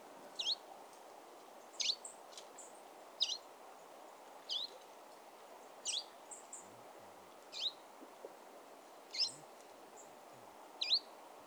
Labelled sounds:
Pallas's Leaf Warbler (Phylloscopus proregulus)
- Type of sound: call
- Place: Batshireet, Khentii, Mongolia
- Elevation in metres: 1200
- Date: 2018-09-19 08:00